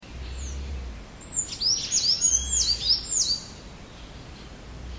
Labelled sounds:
Sayaca Tanager (Thraupis sayaca)
- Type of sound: song
- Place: Banhado do Maçarico region, Rio Grande, Rio Grande do Sul, Brazil
- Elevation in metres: 18
- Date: 2011-12-07 09:00